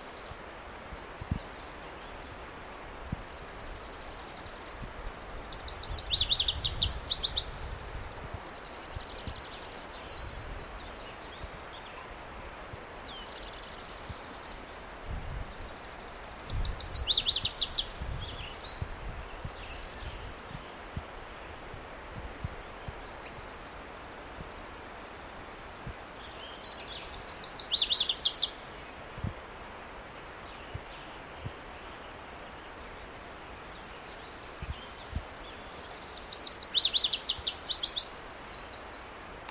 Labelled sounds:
Lazuli Bunting (Passerina amoena)
- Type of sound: song